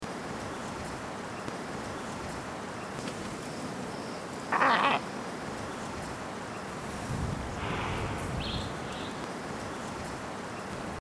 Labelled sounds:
Glossy Ibis (Plegadis falcinellus)
- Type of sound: call
- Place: Mkhuze Game Reserve, Kwazulu-Natal, South Africa
- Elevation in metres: 120
- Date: 2019-11-06 10:25